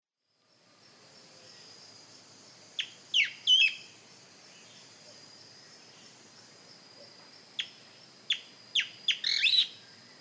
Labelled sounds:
Serra do Mar Tyrant-Manakin (Neopelma chrysolophum)
- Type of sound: song
- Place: Reserva Guainumbi, São Luiz do Paraitinga, São Paulo, Brazil
- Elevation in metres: 1000
- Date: 2010-12-31 09:00